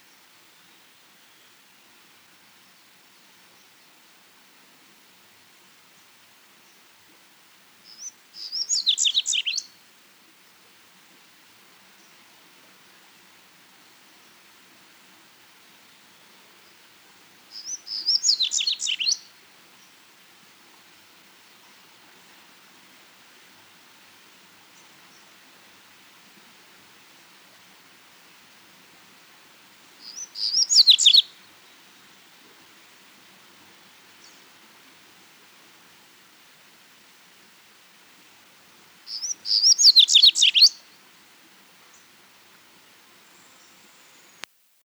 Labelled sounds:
Yellow-bellied Seedeater (Sporophila nigricollis)
- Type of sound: song